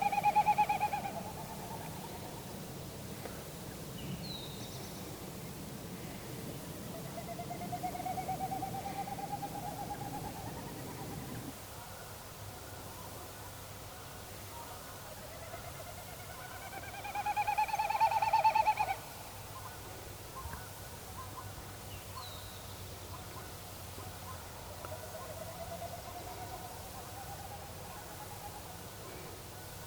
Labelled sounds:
Wilson's Snipe (Gallinago delicata)
- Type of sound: winnowing sound. made by wind rushing through outspread tail feathers during cou